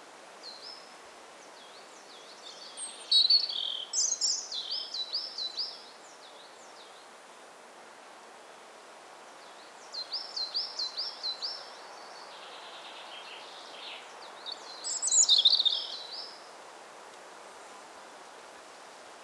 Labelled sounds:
European Robin (Erithacus rubecula)
- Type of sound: song